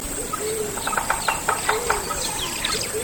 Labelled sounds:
Bearded Woodpecker (Chloropicus namaquus)
- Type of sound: call
- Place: Robert's Camp, Lake Baringo, Kenya
- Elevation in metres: 970
- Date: 2010-09-10 12:00
- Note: tapping on hollow branch